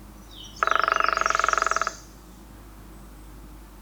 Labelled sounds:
Strickland's Woodpecker (Leuconotopicus stricklandi)
- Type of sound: drumming
- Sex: male
- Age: adult
- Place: Vidal Díaz Muñoz, Perote, Veracruz, Mexico
- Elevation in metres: 3100
- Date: 2023-03-15 09:30